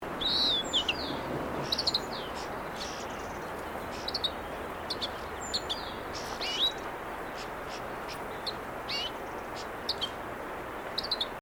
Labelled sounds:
Yellow-breasted Greenfinch (Chloris spinoides)
- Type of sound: song
- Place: Dirang, Arunachal Pradesh, India
- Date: 2009-02-12